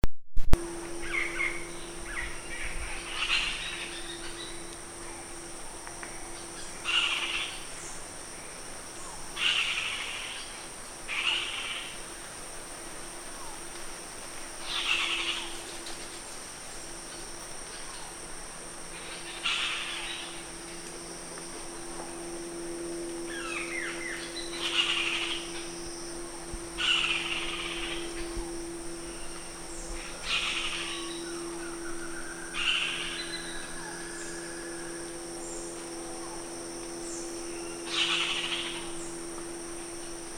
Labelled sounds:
Common Paradise Kingfisher (Tanysiptera galatea)
- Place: South Waigeo, Kabupaten Raja Ampat, Papua Barat, Indonesia
- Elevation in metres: 140
- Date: 2022-10-18 06:00